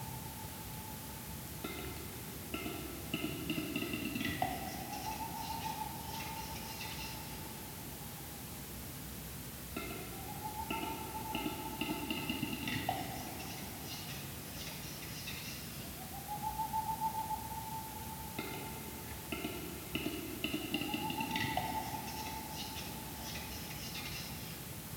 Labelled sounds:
Western Capercaillie (Tetrao urogallus)
- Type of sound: song